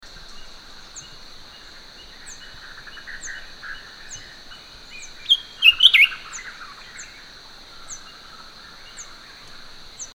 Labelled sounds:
Kretschmer's Longbill (Macrosphenus kretschmeri)
- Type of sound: song
- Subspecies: kretschmeri
- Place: Amani Mountain Reserve, Tanga, Tanzania
- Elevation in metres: 1100
- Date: 2017-10-16 10:19
- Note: Same bird as XC429884